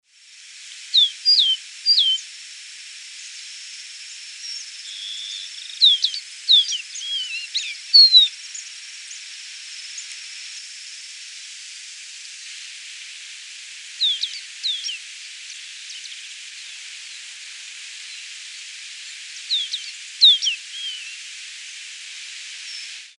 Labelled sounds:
Chestnut Seedeater (Sporophila cinnamomea)
- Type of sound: song
- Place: Cerca de San Javier, Rio Negro, Uruguay
- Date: 2003-11-15